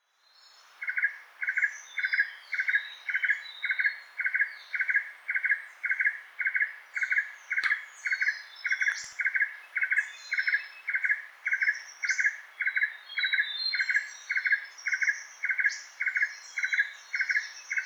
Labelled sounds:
Blue-eared Barbet (Psilopogon duvaucelii)
- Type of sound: song
- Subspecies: cyanotis
- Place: Nam Kat Yorla Pa (waterfall road), Oudomxay, Laos
- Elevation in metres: 800
- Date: 2021-03-08 07:30